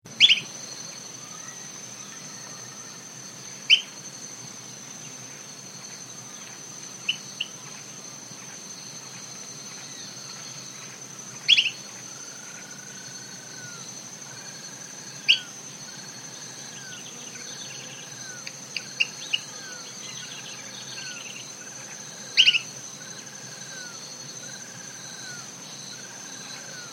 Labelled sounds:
Stripe-necked Tody-Tyrant (Hemitriccus striaticollis)
- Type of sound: song
- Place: Flor d'Oro, Noel Kempff Mercado NP, Santa Cruz, Bolivia
- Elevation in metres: 200
- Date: 2001-10-09 5:59
- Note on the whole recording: In the cerrado. At dawn